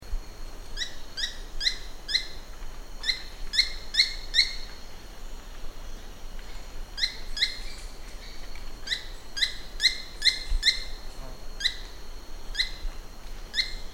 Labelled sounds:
Buff-throated Tody-Tyrant (Hemitriccus rufigularis)
- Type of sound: song
- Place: Wildsumaco, 5km NW Guagua Sumaco, Napo, Ecuador
- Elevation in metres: 1440
- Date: 2012-06-13 09:40
- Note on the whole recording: Natural vocalization; the bird was foraging around the edges of a treefall gap. In the background another individual can be heard singing from a nearby territory